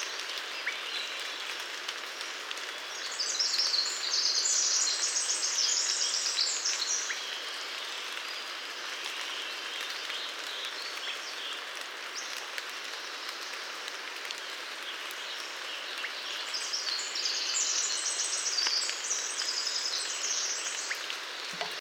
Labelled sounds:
Swainson's Thrush (Catharus ustulatus)
- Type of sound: call